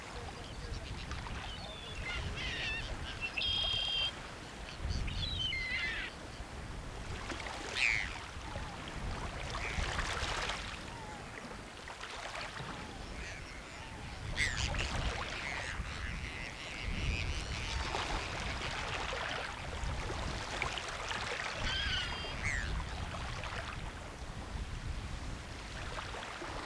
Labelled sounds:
Bonaparte's Gull (Chroicocephalus philadelphia)
- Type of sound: call
- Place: Point Pelee National Park (near Wheatley), Essex County, Ontario, Canada
- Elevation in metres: 180
- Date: 2023-05-16 09:00